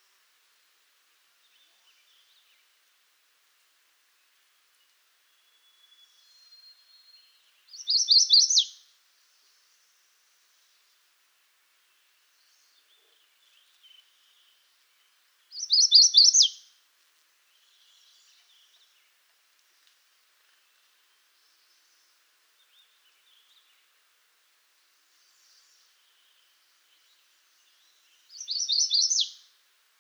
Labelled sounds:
White-throated Sparrow (Zonotrichia albicollis)
- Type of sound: song